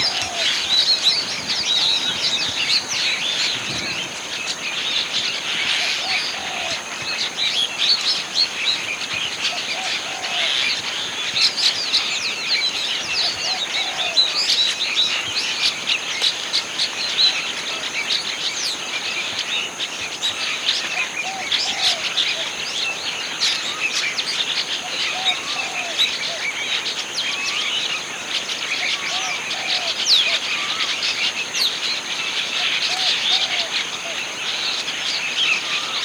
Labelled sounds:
Chestnut-tailed Starling (Sturnia malabarica)
- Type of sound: call
- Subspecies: nemoricola
- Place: Mae Ai, Mae Ai District, Chiang Mai, Thailand
- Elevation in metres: 440
- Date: 2024-03-01 16:30